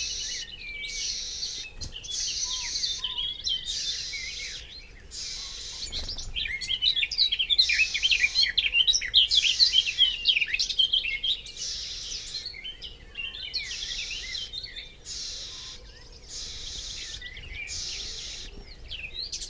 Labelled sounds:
Garden Warbler (Sylvia borin)
- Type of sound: song